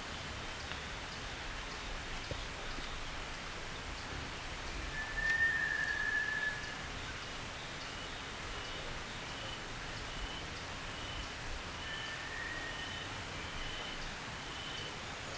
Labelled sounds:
Little Tinamou (Crypturellus soui)
- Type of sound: song